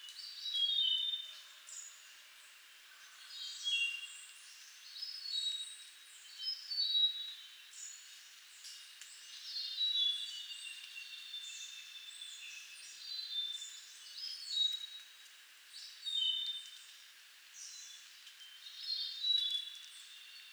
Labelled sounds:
Russet Nightingale-Thrush (Catharus occidentalis)
- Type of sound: song
- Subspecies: lambi
- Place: Mex DF entrance Desierto de los Leones, Mexico
- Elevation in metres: 2900
- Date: 2023-07-05 07:53